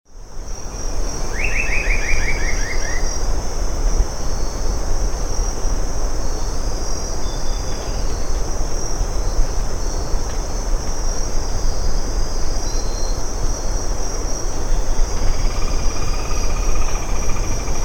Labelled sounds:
Red-billed Scythebill (Campylorhamphus trochilirostris)
- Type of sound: song
- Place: Amazonia Lodge, Alto Madre de Dios, Peru
- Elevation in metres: 550
- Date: 2009-04-14 05:35